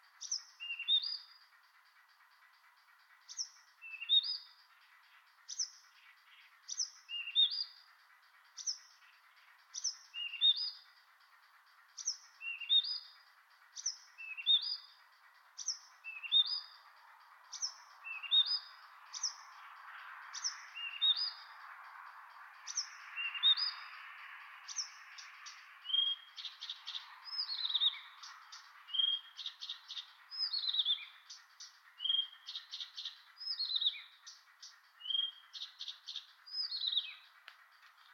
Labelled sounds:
Blyth's Reed Warbler (Acrocephalus dumetorum)
- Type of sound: song
- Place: Ale Municipality, Västra Götalands län, Sweden
- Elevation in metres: 0
- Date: 2022-06-06 00:30